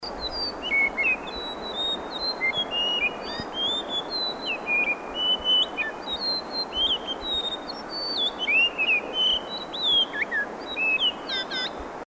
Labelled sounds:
Blue Whistling Thrush (Myophonus caeruleus)
- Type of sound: song
- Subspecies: temminckii
- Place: Paro, Bhutan
- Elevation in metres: 2400
- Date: 2012-11-04 06:30